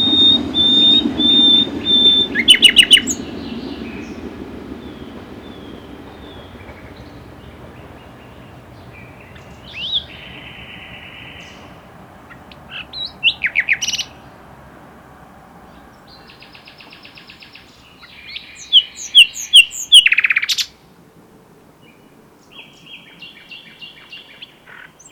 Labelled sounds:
Common Nightingale (Luscinia megarhynchos)
- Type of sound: song